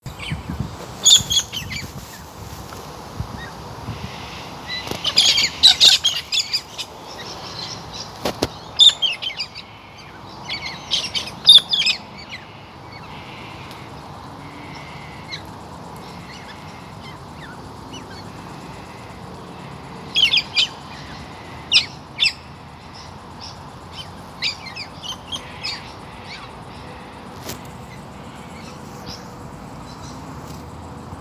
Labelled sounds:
Galah (Eolophus roseicapilla)
- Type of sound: call
- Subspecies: roseicapilla
- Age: adult
- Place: Nudgee Beach, Brisbane City, Queensland, Australia
- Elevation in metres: 0
- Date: 2020-11-23 08:02